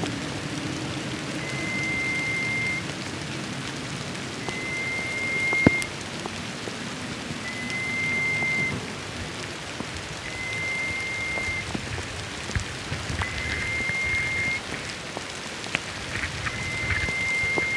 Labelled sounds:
Bicolored Antpitta (Grallaria rufocinerea)
- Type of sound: song